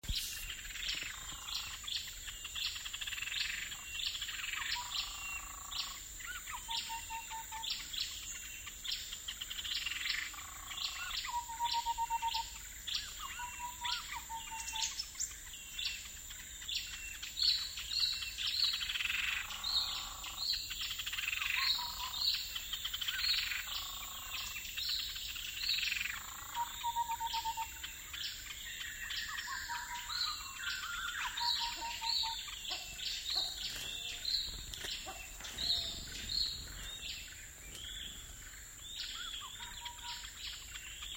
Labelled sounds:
Grey-hooded Babbler (Cyanoderma bicolor)
- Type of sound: song
- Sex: male
- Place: Kinabatangan District (near Kinabatangan), Bahagian Sandakan, Sabah, Malaysia
- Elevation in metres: 20
- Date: 2020-03-07 11:30
- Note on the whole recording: Multiple males singing simultaneously while engaging in physical competitive interactions